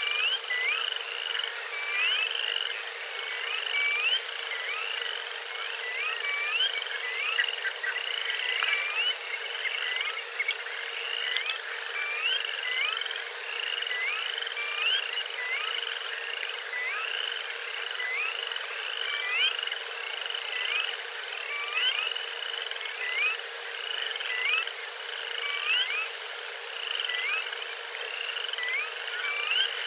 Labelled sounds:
Sora (Porzana carolina)